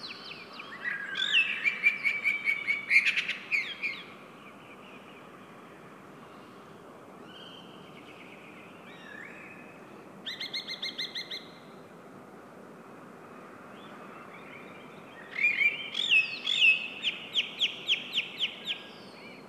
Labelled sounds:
Chinese Blackbird (Turdus mandarinus)